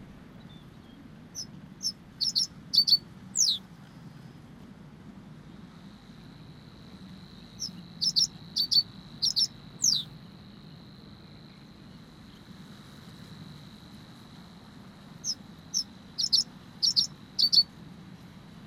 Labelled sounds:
Common Reed Bunting (Emberiza schoeniclus)
- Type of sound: song
- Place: Bilyavtsi, Brodivs'kyi district, Lviv Oblast, Ukraine
- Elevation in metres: 200
- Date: 2021-07-04 11:00